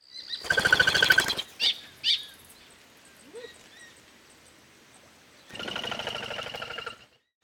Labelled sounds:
Crested Pigeon (Ocyphaps lophotes)
- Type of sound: call
- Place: Longreach, Queensland, Australia
- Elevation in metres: 190
- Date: 2014-03-27 16:00
- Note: Distinctive flight sounds, and a single call in between